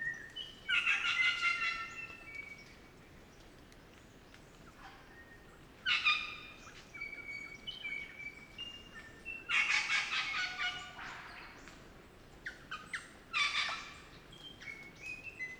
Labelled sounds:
Crimson Rosella (Platycercus elegans)